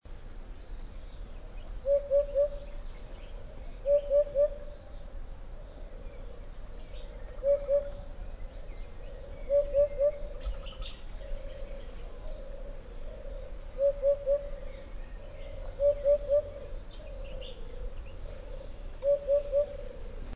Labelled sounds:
Eurasian Hoopoe (Upupa epops)
- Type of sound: song
- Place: Taghjijt, Province de Guelmim, Guelmim-Oued Noun, Morocco
- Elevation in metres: 550
- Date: 2016-04-23 9:00